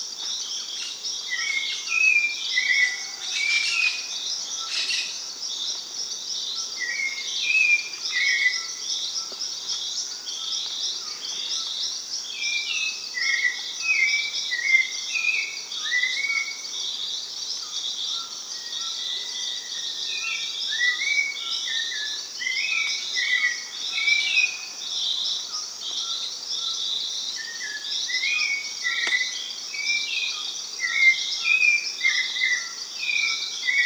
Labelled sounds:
Hauxwell's Thrush (Turdus hauxwelli)
- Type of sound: song